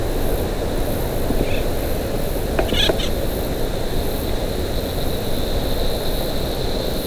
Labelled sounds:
Acorn Woodpecker (Melanerpes formicivorus)
- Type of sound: call
- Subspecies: formicivorus
- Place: Tacámbaro, Michoacán, Mexico
- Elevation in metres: 1500
- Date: 2020-07-11 07:30